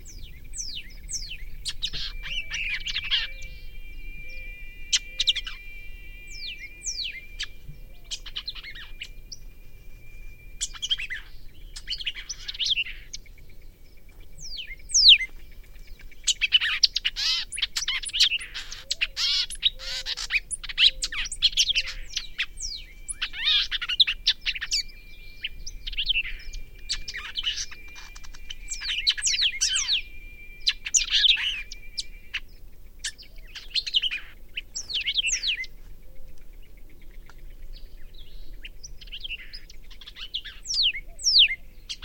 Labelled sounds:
White-eyed Vireo (Vireo griseus)
- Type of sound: song